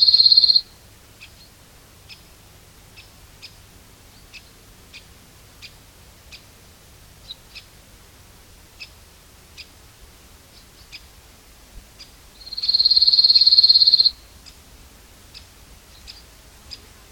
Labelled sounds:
Cirl Bunting (Emberiza cirlus)
- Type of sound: song